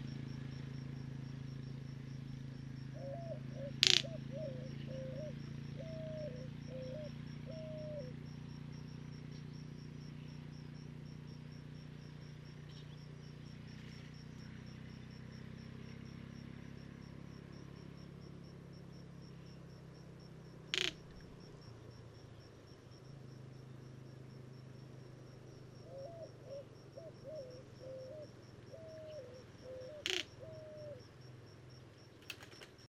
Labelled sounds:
Greater Roadrunner (Geococcyx californianus)
- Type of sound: bill rattle